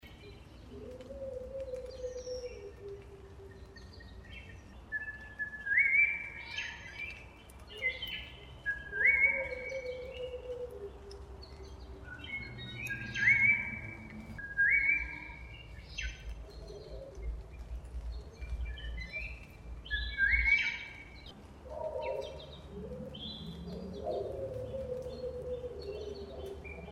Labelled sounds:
Eastern Bronze-naped Pigeon (Columba delegorguei)
- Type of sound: call
- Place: Dlinza Forest, Eshowe, South Africa
- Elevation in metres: 450
- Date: 2009-05-11 06:30